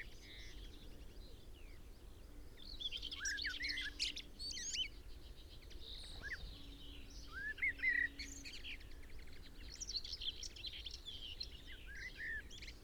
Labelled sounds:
Common Whitethroat (Curruca communis)
- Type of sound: song